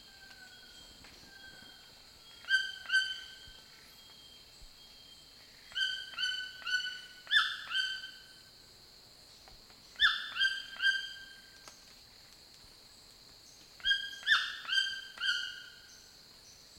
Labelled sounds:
White-throated Toucan (Ramphastos tucanus)